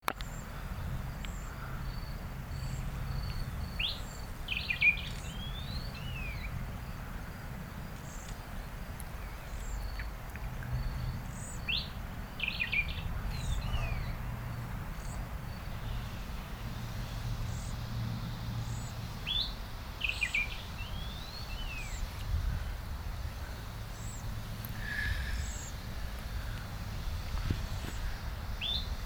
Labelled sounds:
Sombre Greenbul (Andropadus importunus)
- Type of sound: call
- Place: Forest Trail, Natures Valley, Western Cape, South Africa
- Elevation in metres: 30
- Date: 2018-04-17 08:00